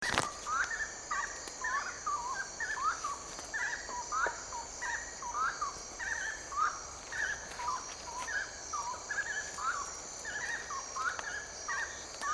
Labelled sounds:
Grey-cowled Wood Rail (Aramides cajaneus)
- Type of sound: call
- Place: Garzon, Huila, Colombia
- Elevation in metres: 745
- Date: 2015-10-21 18:30